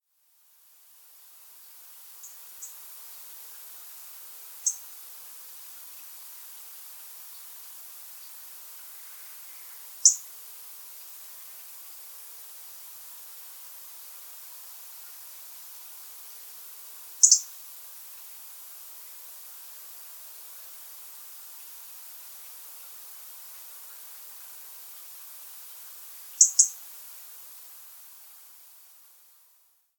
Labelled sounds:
European Robin (Erithacus rubecula)
- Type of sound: flight call
- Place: Arnhem, Arnhem, Gelderland, Netherlands
- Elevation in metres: 10
- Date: 2019-09-08 06:20